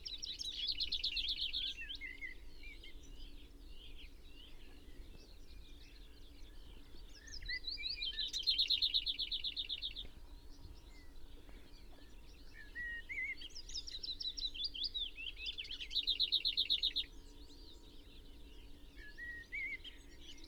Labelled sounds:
Lesser Whitethroat (Curruca curruca)
- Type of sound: song